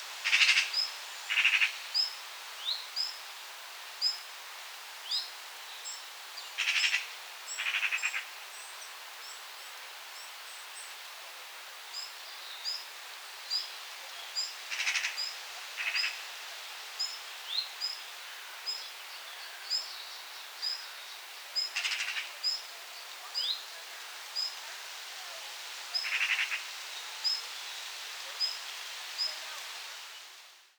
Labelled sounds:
Common Chiffchaff (Phylloscopus collybita)